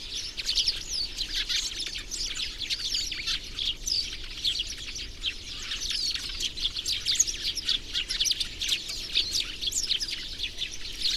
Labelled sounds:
Eurasian Tree Sparrow (Passer montanus)
- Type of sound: call